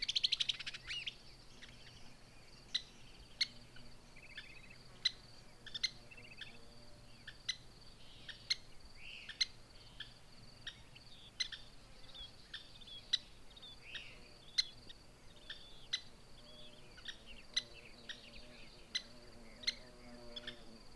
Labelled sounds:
Western Kingbird (Tyrannus verticalis)
- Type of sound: call